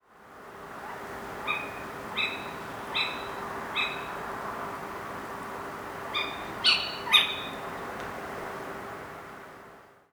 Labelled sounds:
Little Owl (Athene noctua)
- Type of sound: call
- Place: Luz de Tavira (near Luz (Luz de Tavira)), Tavira, Faro, Portugal
- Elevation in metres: 40
- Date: 2023-08-14 02:44